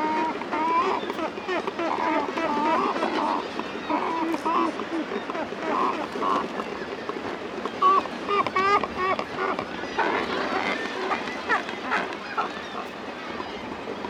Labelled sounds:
European Shag (Gulosus aristotelis)
- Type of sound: call